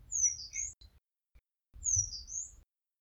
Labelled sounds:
Eurasian Penduline Tit (Remiz pendulinus)
- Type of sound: call
- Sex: male
- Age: adult
- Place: Winden am See (near Neusiedl am See), Eisenstadt-Umgebung, Burgenland, Austria
- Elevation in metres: 120
- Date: 2020-06-05 09:30
- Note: alternative call